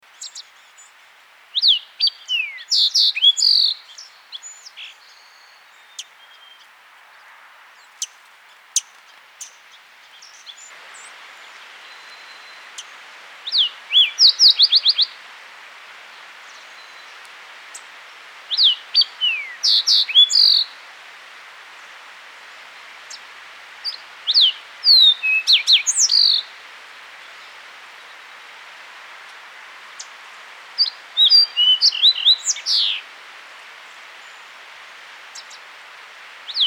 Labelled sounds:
Slate-colored Fox Sparrow (Passerella schistacea)
- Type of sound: song
- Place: Yampa River Botanic Park, Routt Co, Colorado, United States
- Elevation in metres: 2100
- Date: 2015-04-25 10:08